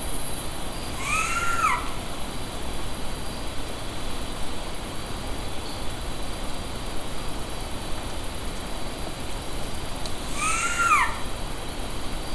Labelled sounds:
Black-and-white Owl (Strix nigrolineata)
- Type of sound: call